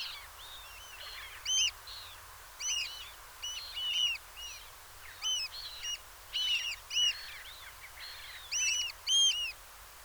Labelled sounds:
Eurasian Oystercatcher (Haematopus ostralegus)
- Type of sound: call